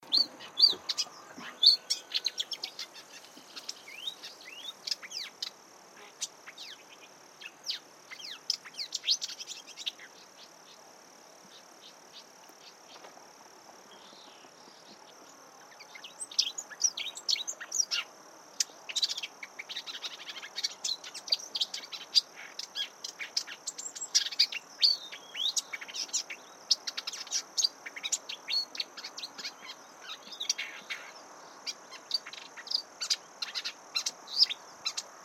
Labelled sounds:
Marsh Warbler (Acrocephalus palustris)
- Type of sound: song
- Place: Grahamstown, Western District, Eastern Cape, South Africa
- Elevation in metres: 440
- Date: 2018-02-16 05:30
- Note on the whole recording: Bird heard calling from a thick bush on the roadside in the late afternoon in summer